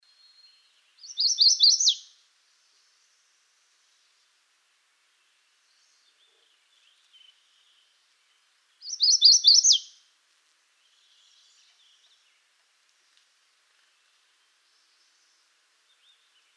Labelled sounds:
Magnolia Warbler (Setophaga magnolia)
- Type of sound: song
- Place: Luyben Mainline Access Road, Liard Highway, British Columbia, Canada
- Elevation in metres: 500
- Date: 2014-06-15 16:44